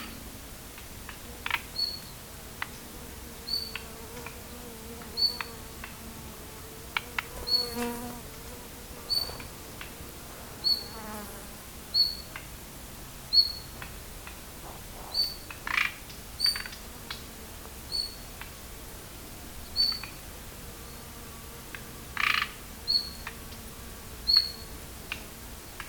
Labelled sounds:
Thrush Nightingale (Luscinia luscinia)
- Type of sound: call